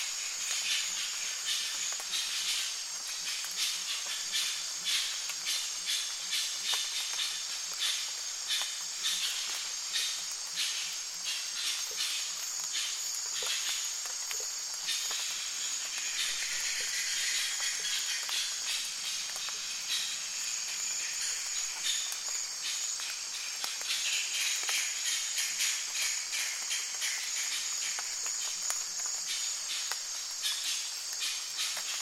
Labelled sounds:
Grey-winged Trumpeter (Psophia crepitans)
- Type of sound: call